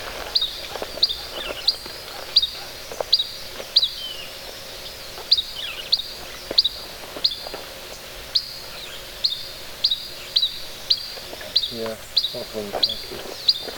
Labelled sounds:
Black-capped Flycatcher (Empidonax atriceps)
- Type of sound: song
- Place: Bajo Gloria, Genesis II Natural Area, Costa Rica
- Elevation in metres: 2300
- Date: 1992-03-23 06:00